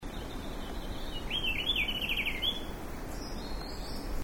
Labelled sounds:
Black-ringed White-eye (Zosterops anomalus)
- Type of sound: song
- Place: Sulawesi: nr Molino, Lompobattang Mts, Indonesia
- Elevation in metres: 1250
- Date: 2011-08-27 09:35
- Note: Perched above my head and originally ID as Z. montanus but song is clearly not that species